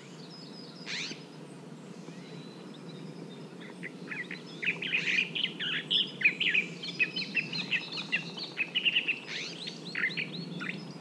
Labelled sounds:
California Thrasher (Toxostoma redivivum)
- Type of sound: song